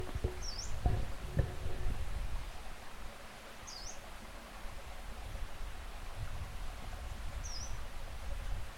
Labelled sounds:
Yellow-browed Warbler (Phylloscopus inornatus)
- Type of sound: call
- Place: Isle of Rum, Scotland, United Kingdom
- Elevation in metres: 30
- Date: 2020-10-11 09:26